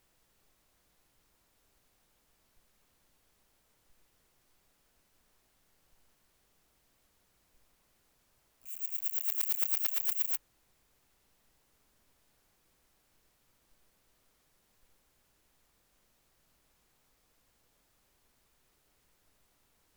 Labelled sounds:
Chelmos Greek Bush-cricket (Parnassiana chelmos)
- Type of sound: calling song